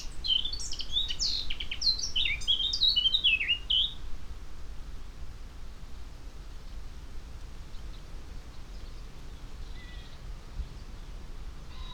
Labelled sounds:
Eurasian Blackcap (Sylvia atricapilla)